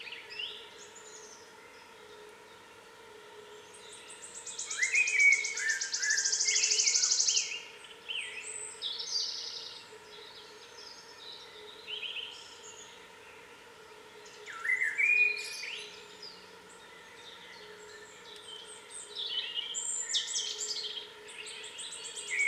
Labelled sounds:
Wood Warbler (Phylloscopus sibilatrix)
- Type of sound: song